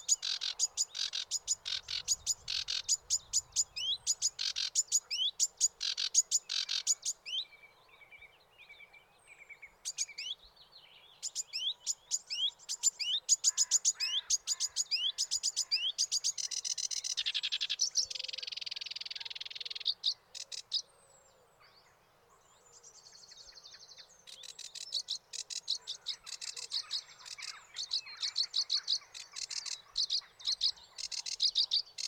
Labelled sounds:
Sedge Warbler (Acrocephalus schoenobaenus)
- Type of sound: song